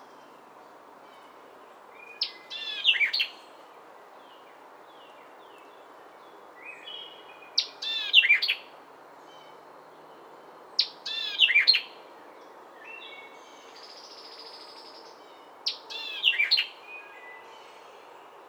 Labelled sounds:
White-eyed Vireo (Vireo griseus)
- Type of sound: song